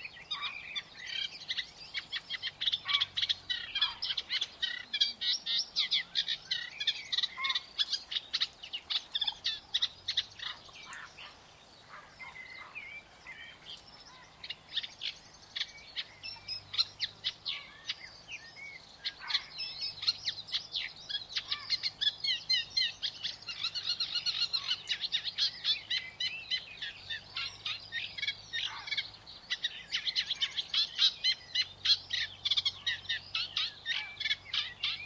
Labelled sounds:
Eurasian Reed Warbler (Acrocephalus scirpaceus)
- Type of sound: song